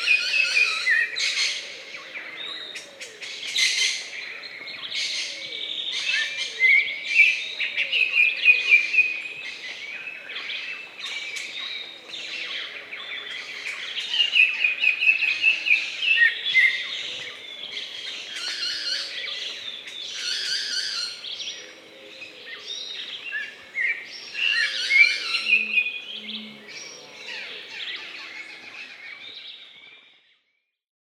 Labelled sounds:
Red-crowned Ant Tanager (Habia rubica)